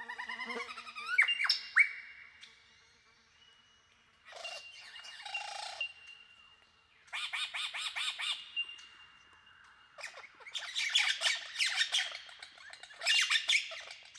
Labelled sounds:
Superb Lyrebird (Menura novaehollandiae)